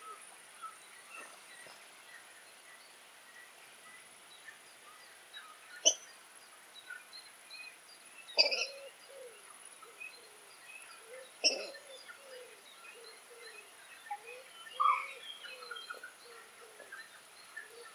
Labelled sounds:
Water Rail (Rallus aquaticus)
- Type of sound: call